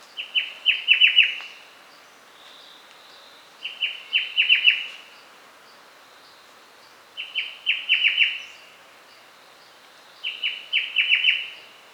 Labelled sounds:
Blyth's Shrike-babbler (Pteruthius aeralatus)
- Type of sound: song